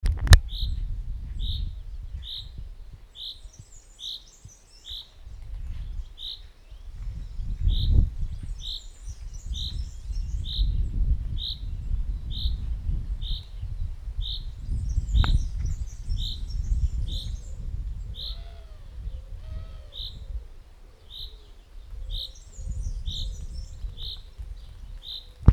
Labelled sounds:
Common Chaffinch (Fringilla coelebs)
- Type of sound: call
- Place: Gmina Milicz (near Ruda Sułowska), milicki, Województwo dolnośląskie, Poland
- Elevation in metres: 100
- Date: 2019-06-15 17:00